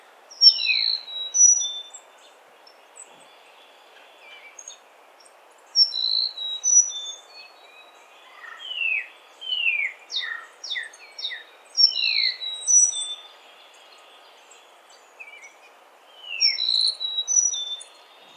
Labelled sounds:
Carolina Chickadee (Poecile carolinensis)
- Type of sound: call, song
- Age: adult
- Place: Chapel Hill, Orange County, North Carolina, United States
- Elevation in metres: 80
- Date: 2024-02-01 08:30